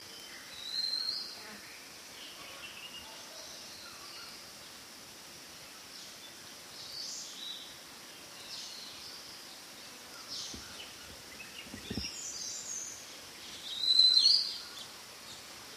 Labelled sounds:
Wallacean Cuckooshrike (Coracina personata)
- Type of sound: song
- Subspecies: personata
- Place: Malahara, Muapitine, Lautem, East Timor
- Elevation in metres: 480
- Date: 2006-10-22 09:30